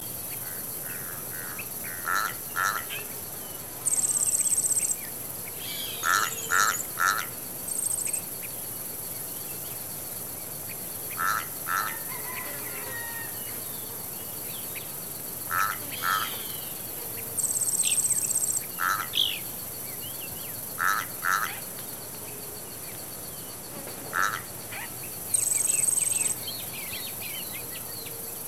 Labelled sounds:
Tamaulipas Crow (Corvus imparatus)
- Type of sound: call
- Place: Barra de Toro area, Tamaulipas, Mexico
- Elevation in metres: 0
- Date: 2000-06-09 07:00
- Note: ID certainty 100%. (Archiv. tape 105 side A track 36 seq. B)